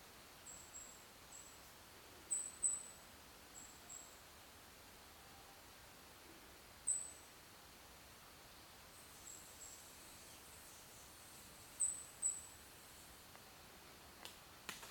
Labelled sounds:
Snowy-browed Flycatcher (Ficedula hyperythra)
- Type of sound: call